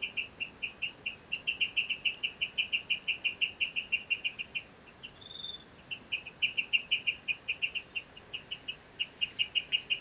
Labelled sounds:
Black-headed Sibia (Heterophasia desgodinsi)